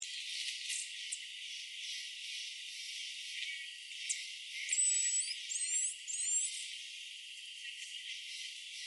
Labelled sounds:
Masked Tanager (Stilpnia nigrocincta)
- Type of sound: song
- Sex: female, male
- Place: Cristalino Jungle Lodge, MT, Brazil
- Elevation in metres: 260
- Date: 2011-10-01 07:47
- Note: Short sample of heavily amplified (13dB) and filtered (below 200Hz) bird. Encountered atop the Serra with a client group. Habitat is terra firme forest